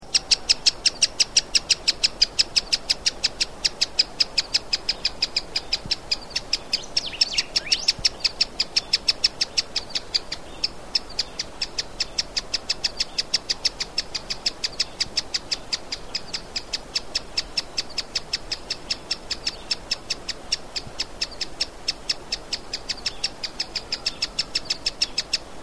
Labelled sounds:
Streak-fronted Thornbird (Phacellodomus striaticeps)
- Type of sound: alarm call
- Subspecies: striaticeps
- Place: Along road down to the Río Khatu; near Inquisivi, La Paz, Bolivia
- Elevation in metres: 2050
- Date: 1994-01-28 6:20